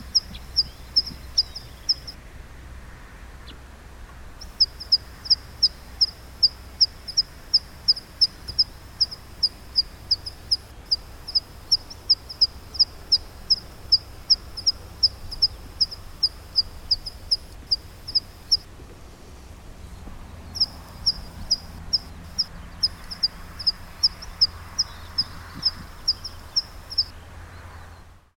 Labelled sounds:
Water Pipit (Anthus spinoletta)
- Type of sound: song